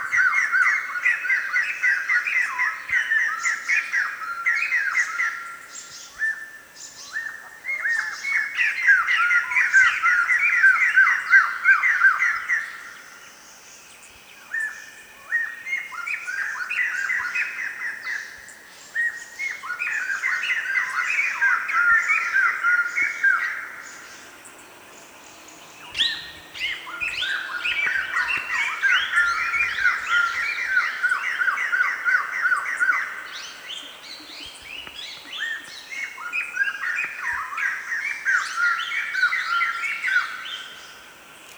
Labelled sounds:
White-crested Laughingthrush (Garrulax leucolophus)
- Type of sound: song